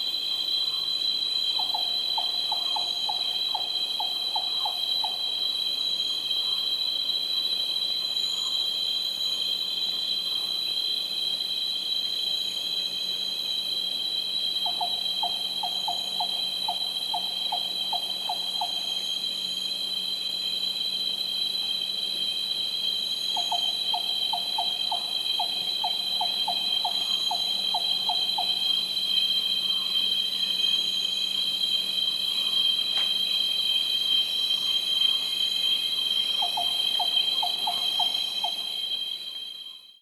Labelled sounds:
Red-throated Barbet (Psilopogon mystacophanos)
- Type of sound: song